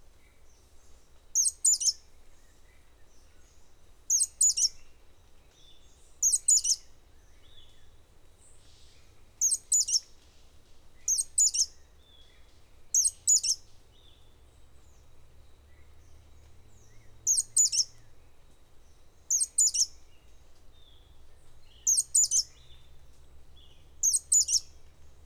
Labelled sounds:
Scale-throated Hermit (Phaethornis eurynome)
- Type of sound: song
- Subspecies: eurynome
- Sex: male
- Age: adult
- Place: RPPN Serra Bonita, Camacan-BA, Bahia, Brazil
- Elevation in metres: 800
- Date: 2020-09-03 6:00